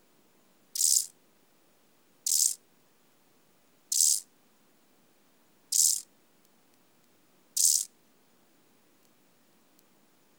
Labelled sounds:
Field Grasshopper (Chorthippus brunneus)
- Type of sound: calling song